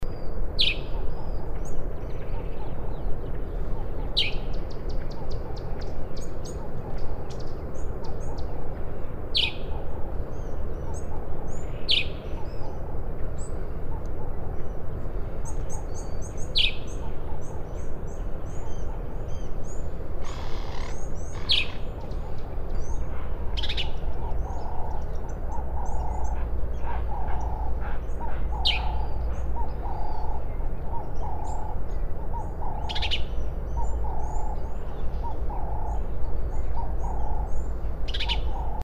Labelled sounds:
Southern Grey-headed Sparrow (Passer diffusus)
- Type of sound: call
- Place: Elephant Camp, Victoria Falls, Zimbabwe
- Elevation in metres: 899
- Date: 2011-05-05